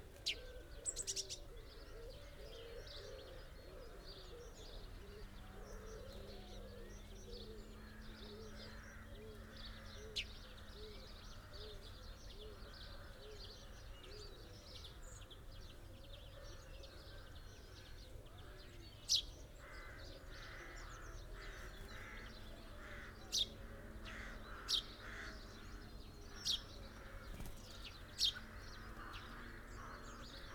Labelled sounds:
Rook (Corvus frugilegus)